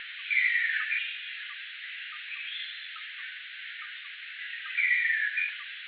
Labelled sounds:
Blue Pitta (Hydrornis cyaneus)
- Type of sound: call
- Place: Tambon Mu Si, Amphoe Pak Chong, Chang Wat Nakhon Ratchasima, Thailand
- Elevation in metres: 800
- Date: 2017-01-20 09:00